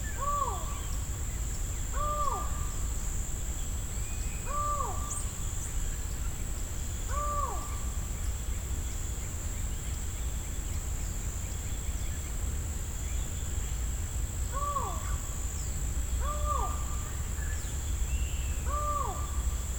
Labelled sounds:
Collared Forest Falcon (Micrastur semitorquatus)
- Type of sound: song